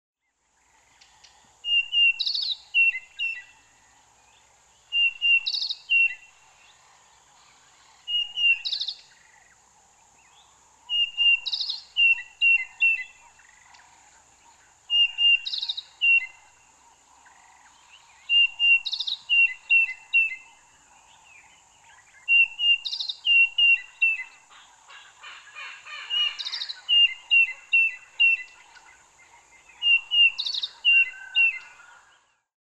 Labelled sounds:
White-browed Scrub Robin (Cercotrichas leucophrys)